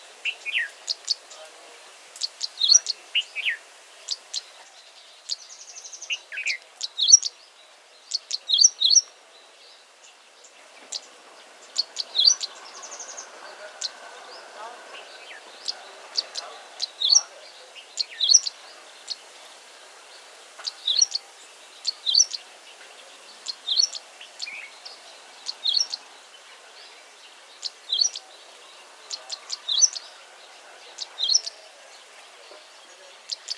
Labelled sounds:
Ashy Prinia (Prinia socialis)
- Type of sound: song